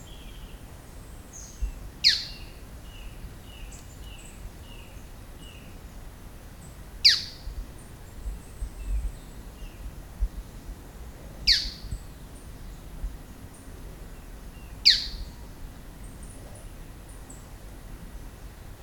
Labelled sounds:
Ash-colored Tapaculo (Myornis senilis)
- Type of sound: call